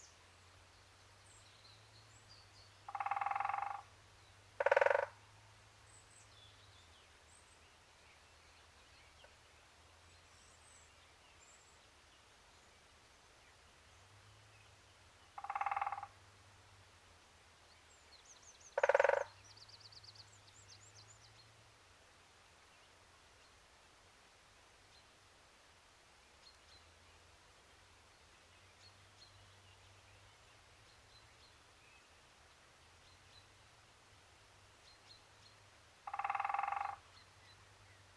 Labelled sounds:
Great Spotted Woodpecker (Dendrocopos major)
- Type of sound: drumming